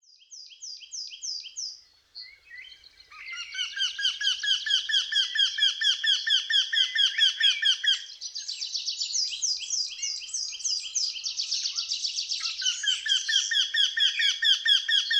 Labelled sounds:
Eurasian Wryneck (Jynx torquilla)
- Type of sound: duet, song
- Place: Kålsö, Mörkö, Södermanland, Sweden
- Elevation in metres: 10
- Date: 2023-05-14 07:06